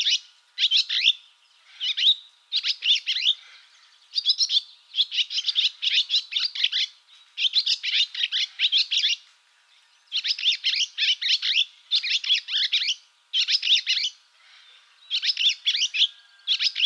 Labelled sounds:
Barn Swallow (Hirundo rustica)
- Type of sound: song